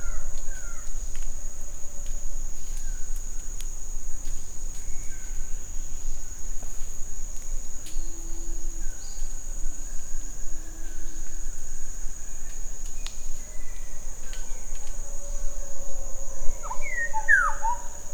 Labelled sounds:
Black-bellied Wren (Pheugopedius fasciatoventris)
- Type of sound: song